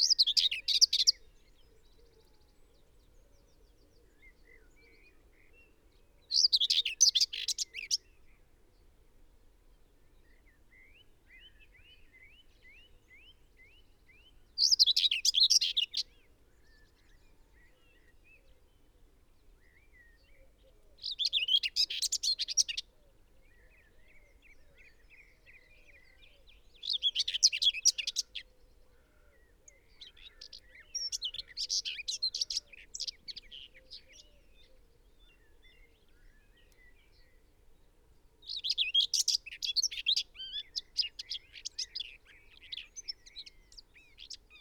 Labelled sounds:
Common Whitethroat (Curruca communis)
- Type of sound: song